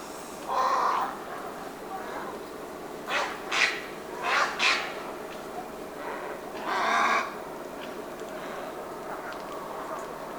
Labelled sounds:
Little Egret (Egretta garzetta)